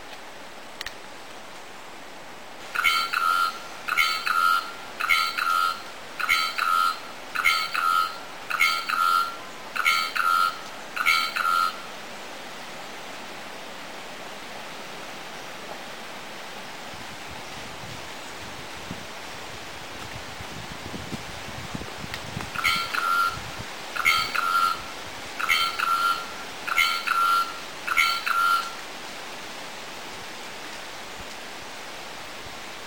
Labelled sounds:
Bearded Bellbird (Procnias averano)
- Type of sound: song